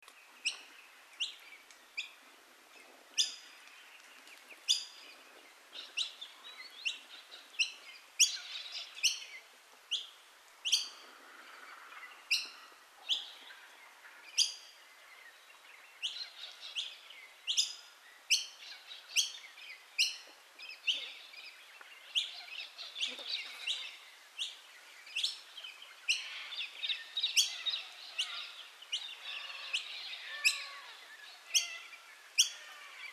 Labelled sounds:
Noisy Miner (Manorina melanocephala)
- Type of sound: call
- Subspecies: melanocephala
- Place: Hattah-Kulkyne NP, Australia
- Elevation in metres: 50
- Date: 2009-11-01